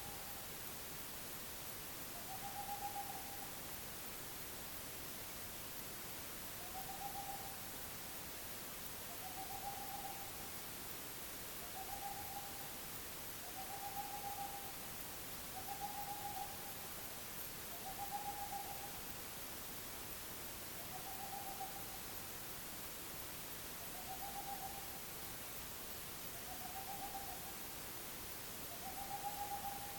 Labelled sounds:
Boreal Owl (Aegolius funereus)